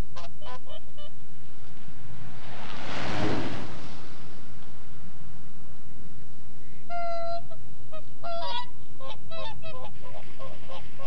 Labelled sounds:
Whooper Swan (Cygnus cygnus)
- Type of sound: nocturnal flight call